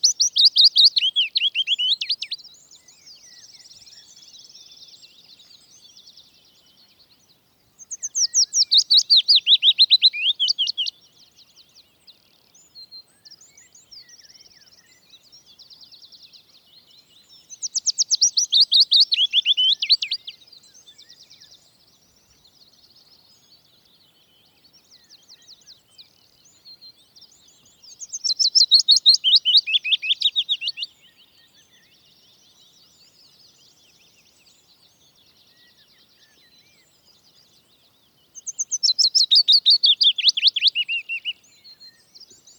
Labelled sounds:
Willow Warbler (Phylloscopus trochilus)
- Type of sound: song